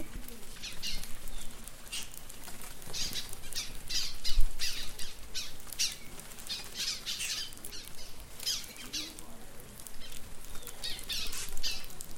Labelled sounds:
Yellow-billed Cardinal (Paroaria capitata)
- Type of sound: call
- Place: Pouso Alegre, Mato Grosso, Brazil
- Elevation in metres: 120
- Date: 2017-07-20 09:00